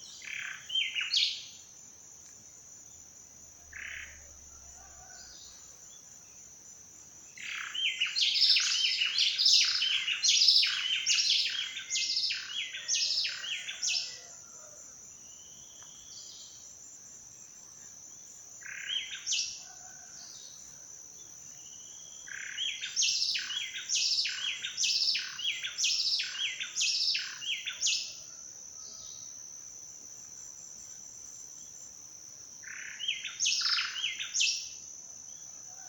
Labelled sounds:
Bay Wren (Cantorchilus nigricapillus)
- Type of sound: song